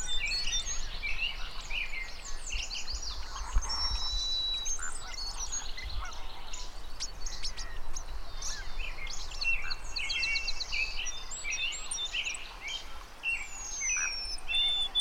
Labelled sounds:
Harris's Sparrow (Zonotrichia querula)